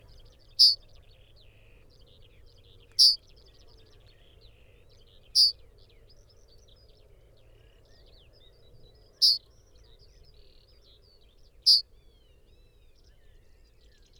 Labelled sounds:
Yellowhammer (Emberiza citrinella)
- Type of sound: call, song
- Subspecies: citrinella
- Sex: male
- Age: adult
- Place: Ryedale District (near Helperthorpe), North Yorkshire, England, United Kingdom
- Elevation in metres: 90
- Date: 2020-04-04 07:21
- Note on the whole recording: Yellowhammer call ... song ... dpa 4060s in parabolic to MixPre3 ... not filtered ... background noise